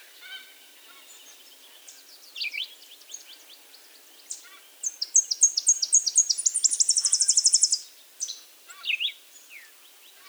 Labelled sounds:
Tennessee Warbler (Leiothlypis peregrina)
- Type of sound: song